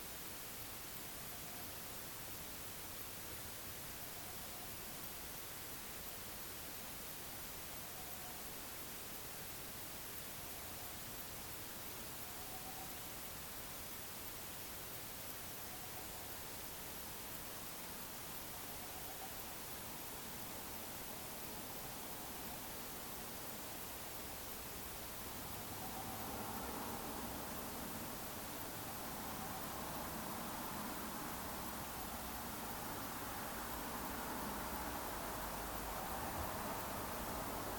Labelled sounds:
Boreal Owl (Aegolius funereus)
- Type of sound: song